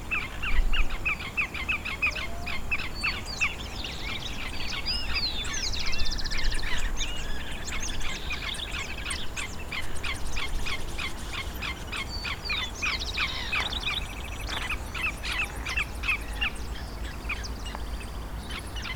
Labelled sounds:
Lesser Yellowlegs (Tringa flavipes)
- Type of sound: call